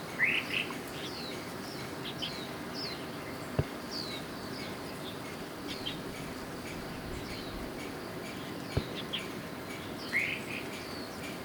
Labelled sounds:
Taiwan Scimitar Babbler (Pomatorhinus musicus)
- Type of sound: song
- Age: adult
- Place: Fongde Village, Shanshang Township, Tainan County, Taiwan
- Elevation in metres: 40
- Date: 2019-12-21 08:09